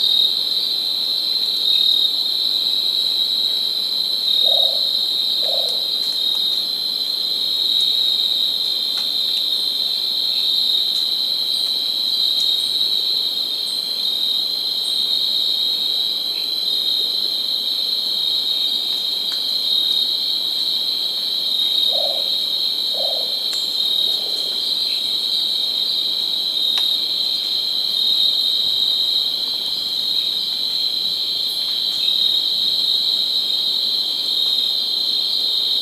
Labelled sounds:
Band-bellied Owl (Pulsatrix melanota)